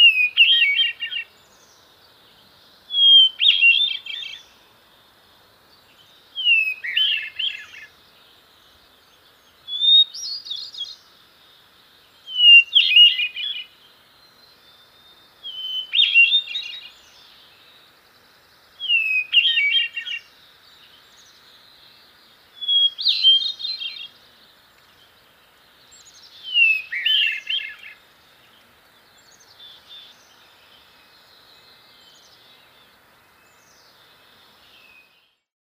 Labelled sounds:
Hermit Thrush (Catharus guttatus)
- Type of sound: song